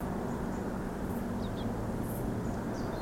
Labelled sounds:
Tawny Pipit (Anthus campestris)
- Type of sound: nocturnal flight call
- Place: Mouroux, Seine-et-Marne, Île-de-France, France
- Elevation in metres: 140
- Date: 2021-09-13 06:00